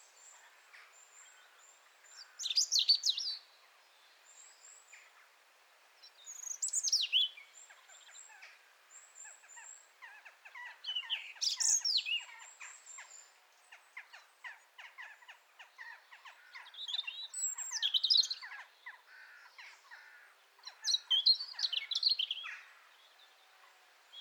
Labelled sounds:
European Robin (Erithacus rubecula)
- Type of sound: song